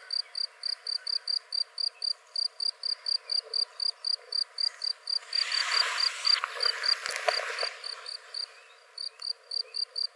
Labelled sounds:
Field Cricket (Gryllus campestris)
- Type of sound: song